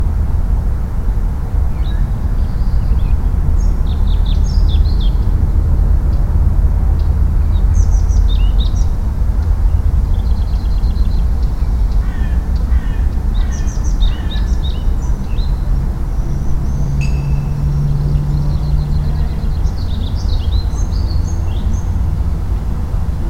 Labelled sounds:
European Pied Flycatcher (Ficedula hypoleuca)
- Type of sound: song
- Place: Dziki Park Angielski na Gocławiu (near Warszawa), Warszawa, Mazowieckie, Poland
- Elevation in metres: 80
- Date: 2021-05-13 05:30